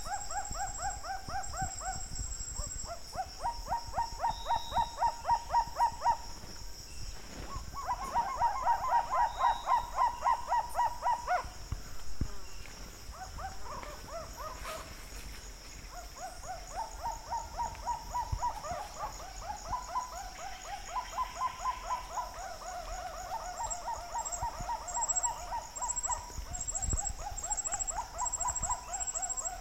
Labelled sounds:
Black-tailed Trogon (Trogon melanurus)
- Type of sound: song